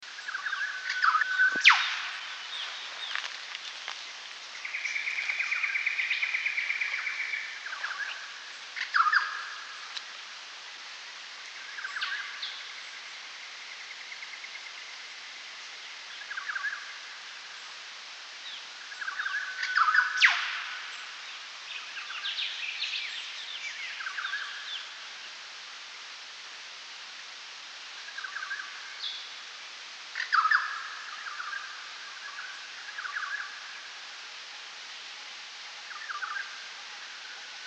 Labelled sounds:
Eastern Whipbird (Psophodes olivaceus)
- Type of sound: song
- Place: Dharug National Park, NSW, Australia
- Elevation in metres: 220
- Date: 1992-11-26 08:10